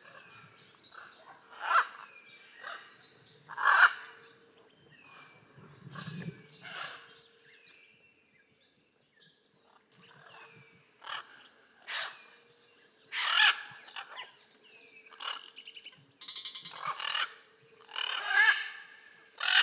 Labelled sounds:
Military Macaw (Ara militaris)
- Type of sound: call